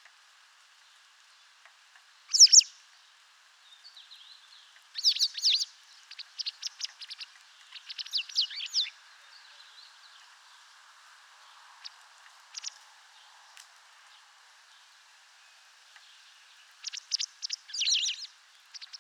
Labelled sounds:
White Wagtail (Motacilla alba)